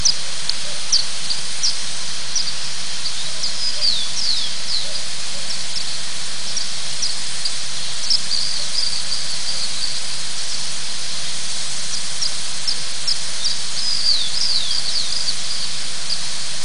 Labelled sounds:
Grey-rumped Swift (Chaetura cinereiventris)
- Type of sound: flight call, song
- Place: Sitio Tomio, Salete, Santa Catarina State, Brazil
- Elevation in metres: 460
- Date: 2010-12-26 09:10